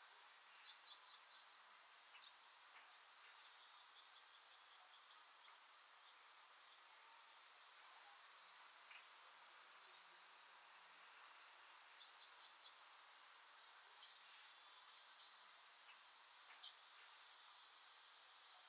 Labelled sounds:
Pallas's Grasshopper Warbler (Helopsaltes certhiola)
- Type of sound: song